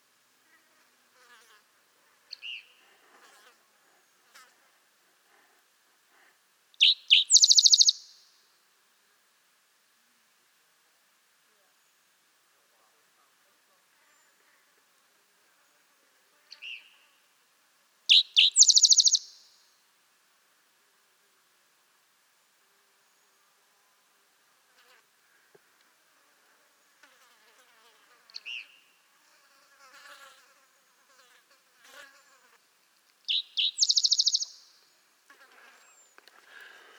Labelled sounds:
Spotted Towhee (Pipilo maculatus)
- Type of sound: song